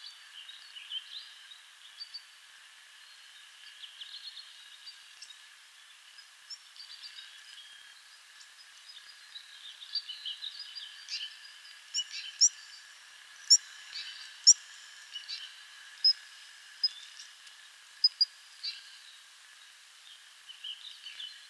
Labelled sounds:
Lawrence's Goldfinch (Spinus lawrencei)